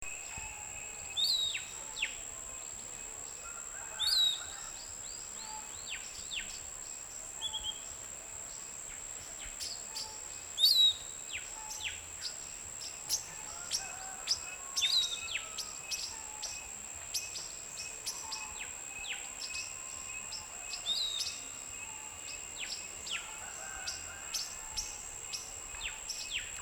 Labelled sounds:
Piratic Flycatcher (Legatus leucophaius)
- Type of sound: song
- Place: Rio Branco, Rio Branco, Acre, Brazil
- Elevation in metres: 160
- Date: 2014-08-24 10:12
- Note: Ramal Adauto Frota, Rio Branco